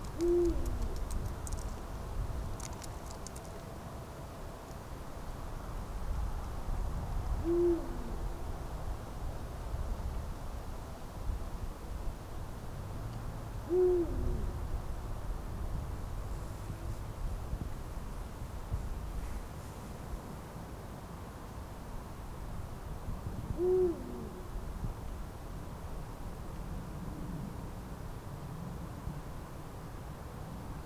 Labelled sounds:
Eurasian Eagle-Owl (Bubo bubo)
- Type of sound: song